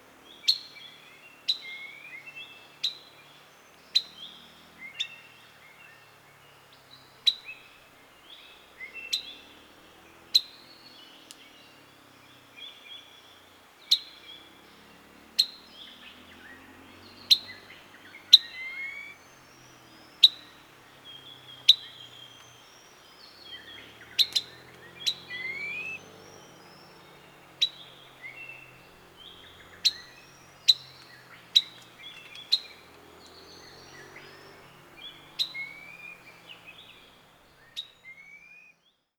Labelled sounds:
Streaked Wren-Babbler (Gypsophila brevicaudata)
- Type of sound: alarm call